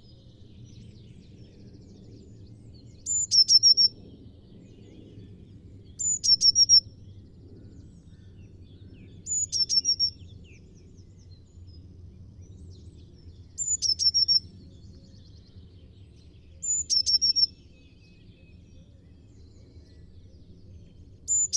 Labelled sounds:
Eurasian Blue Tit (Cyanistes caeruleus)
- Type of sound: call